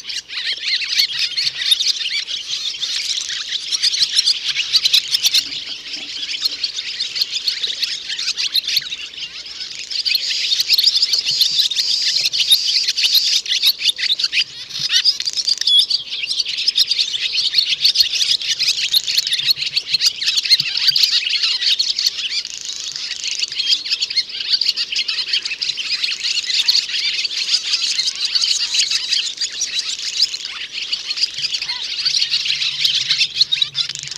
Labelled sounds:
Barn Swallow (Hirundo rustica)